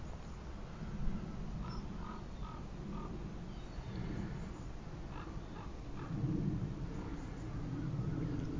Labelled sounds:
Northern Raven (Corvus corax)
- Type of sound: flight call
- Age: adult
- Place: Great Britain, Somerset, England, United Kingdom
- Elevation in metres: 10
- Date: 2021-09-04 06:33